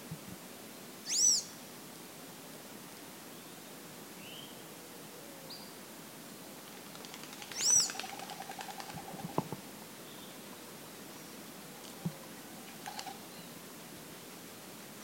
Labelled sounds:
Blue-grey Tanager (Thraupis episcopus)
- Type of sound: call